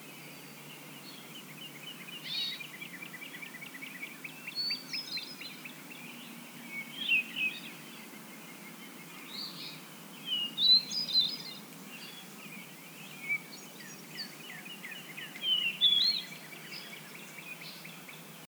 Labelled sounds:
Hermit Thrush (Catharus guttatus)